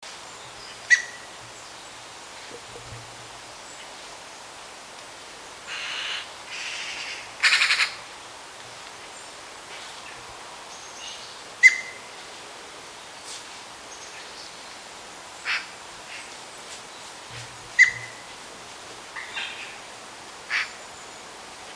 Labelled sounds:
Eurasian Magpie (Pica pica)
- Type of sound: call, fairly unusual calls
- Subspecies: pica
- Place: Wanstead Park, Greater London, United Kingdom
- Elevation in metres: 10
- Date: 2009-10-24